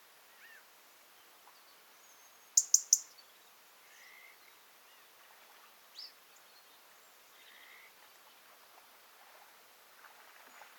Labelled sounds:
European Robin (Erithacus rubecula)
- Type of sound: call